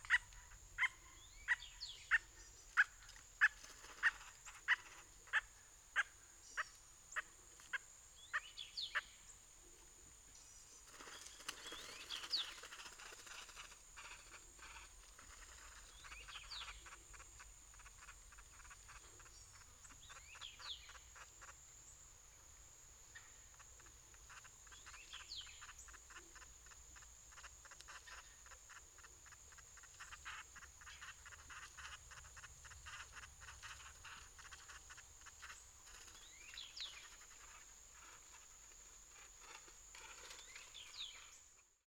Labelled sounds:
Red-bellied Woodpecker (Melanerpes carolinus)